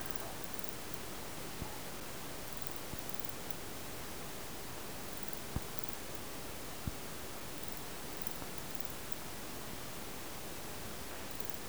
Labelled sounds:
Alpine Saw Bush-cricket (Barbitistes obtusus)
- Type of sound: calling song
- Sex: male
- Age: adult
- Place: Trentino, Mt. Pasubio, Italy
- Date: 1980-09-30
- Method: studio recording
- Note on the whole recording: Filename: baob8004_125.wav; light: position-detection lamp; tape no.: R80-6; singt in geschlossenem Plastikroehrchen